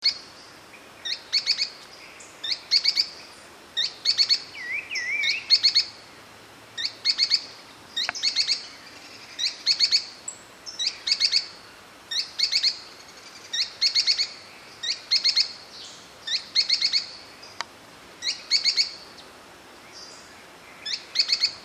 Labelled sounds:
Spix's Spinetail (Synallaxis spixi)
- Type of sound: song
- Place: Borebi, São Paulo, Brazil
- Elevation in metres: 700
- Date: 2013-05-11 08:30